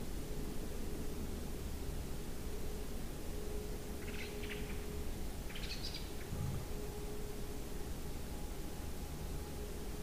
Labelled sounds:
Common Blackbird (Turdus merula)
- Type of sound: alarm call, call
- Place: Hoog Soeren, Apeldoorn, Gelderland, Netherlands
- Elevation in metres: 60
- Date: 2021-04-28 00:11